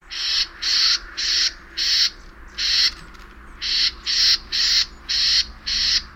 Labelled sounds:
Krüper's Nuthatch (Sitta krueperi)
- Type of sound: alarm call
- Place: Evkafçiftliği, Silifke, Mersin Province, Turkey
- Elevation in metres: 260
- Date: 2007-05-22 07:30